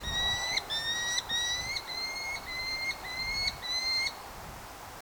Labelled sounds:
Merlin (Falco columbarius)
- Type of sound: call
- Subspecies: richardsonii
- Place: Forest Vale Cementery, Helena, Lewis and Clark County, Montana, United States
- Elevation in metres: 1100
- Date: 2017-04-28 17:45
- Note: Recording amplified. High pass filter 6db. Pair calling and then copulating